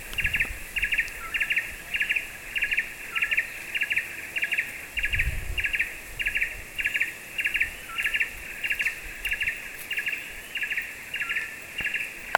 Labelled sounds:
Yellow-eared Barbet (Psilopogon australis)
- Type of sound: song
- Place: Meru Betiri National Park Java, Indonesia
- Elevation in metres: 10
- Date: 2017-09-08 11:30